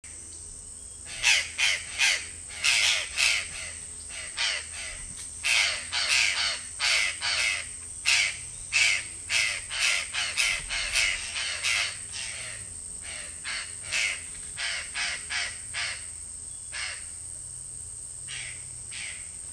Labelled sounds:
Purplish Jay (Cyanocorax cyanomelas)
- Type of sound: call
- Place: Centro de Investigación y Conservación de Río Los Amigos (CICRA), Peru
- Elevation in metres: 260
- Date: 2018-07-30 15:30